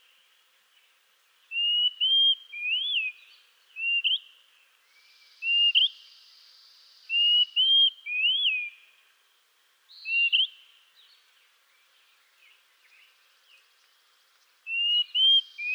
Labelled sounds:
Greater Pewee (Contopus pertinax)
- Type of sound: song